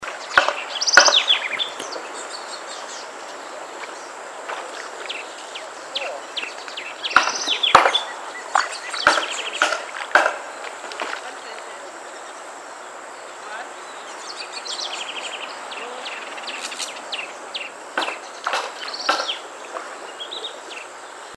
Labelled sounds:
House Wren (Troglodytes aedon)
- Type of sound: song
- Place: Suriname Weg naar zee, Suriname
- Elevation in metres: 1
- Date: 2011-03-11 08:35